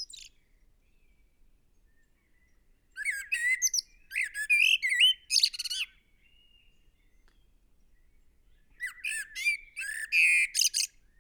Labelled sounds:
Common Blackbird (Turdus merula)
- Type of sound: song